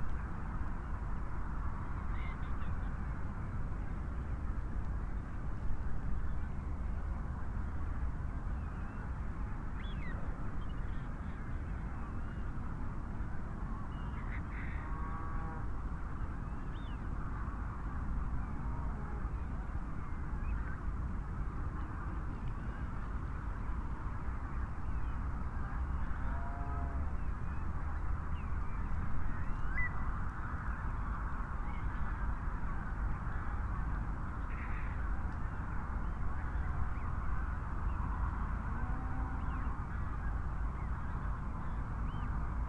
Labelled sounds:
Pink-footed Goose (Anser brachyrhynchus)